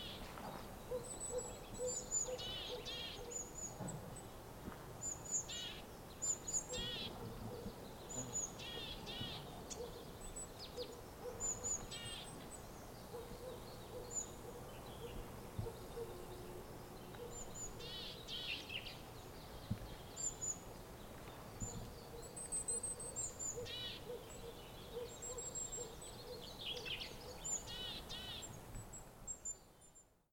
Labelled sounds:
Willow Tit (Poecile montanus)
- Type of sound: call